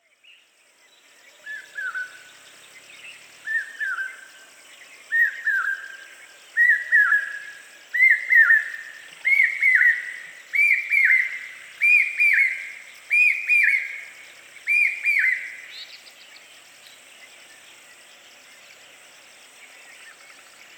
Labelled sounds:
Common Hawk-Cuckoo (Hierococcyx varius)
- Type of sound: song
- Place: Chitwan (near Ratnanagar), Narayani, Central Region, Nepal
- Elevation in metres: 190
- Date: 2012-03-29 17:00